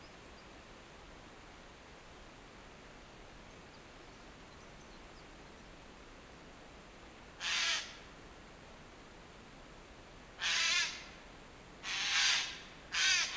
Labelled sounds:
Eurasian Jay (Garrulus glandarius)
- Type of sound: alarm call
- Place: Dubrava, Brescki rajon, Brest Region, Belarus
- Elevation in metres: 160
- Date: 2021-09-27 08:01